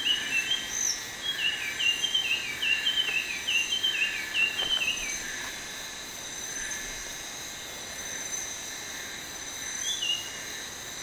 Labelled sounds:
Pale Blue Flycatcher (Cyornis unicolor)
- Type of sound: song